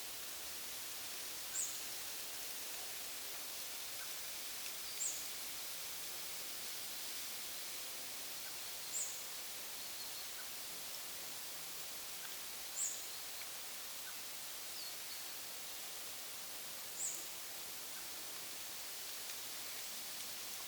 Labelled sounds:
Hawfinch (Coccothraustes coccothraustes)
- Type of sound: call
- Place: Eggeosthang (near Horn-Bad Meinberg), Detmold, North Rhine-Westphalia, Germany
- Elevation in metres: 380
- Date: 2020-11-04 08:30
- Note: Audiomoth v1.1.0 Amplification +2.6db